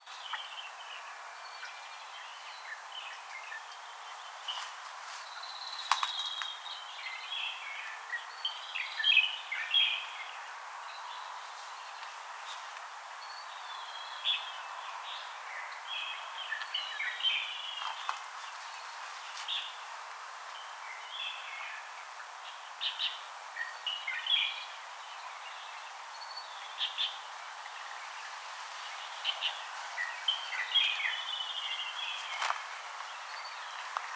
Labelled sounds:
Rufous-tailed Robin (Larvivora sibilans)
- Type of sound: song
- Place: 東引介壽堂, Taiwan
- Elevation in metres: 60
- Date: 2022-04-21 10:30